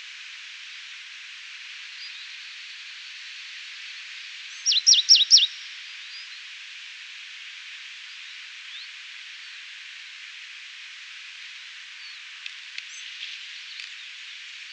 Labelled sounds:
Dusky Warbler (Phylloscopus fuscatus)
- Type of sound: song